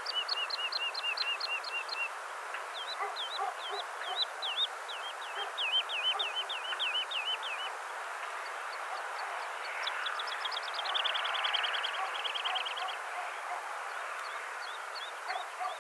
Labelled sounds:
Woodlark (Lullula arborea)
- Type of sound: song